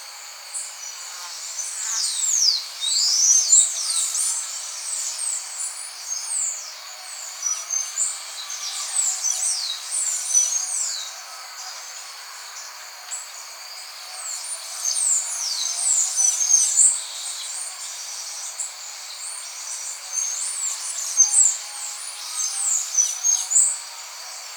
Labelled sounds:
Bananaquit (Coereba flaveola)
- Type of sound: song